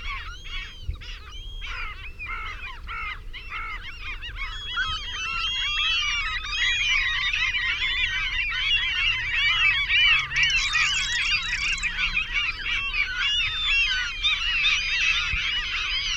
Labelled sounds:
Common Gull (Larus canus)